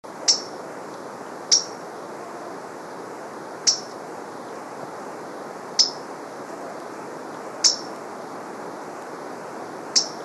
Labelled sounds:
Streaked Tuftedcheek (Pseudocolaptes boissonneautii)
- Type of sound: call
- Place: Cochabamba: 1 km NE Saila Pata, Ayopaya range, Bolivia
- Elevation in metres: 3200
- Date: 1997-10-13 16:20
- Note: Ref: NK CLXIIIA 283-288